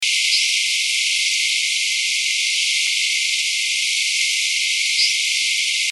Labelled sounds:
Brown Dipper (Cinclus pallasii)
- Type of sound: call
- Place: Foping town, Shaanxi, China
- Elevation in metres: 1000
- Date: 2012-05-24 11:00
- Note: [Altitude a complete guess] along the river near Foping town. Unfortunately the noise of the river drowns out the calls - the second call, near end, is far the best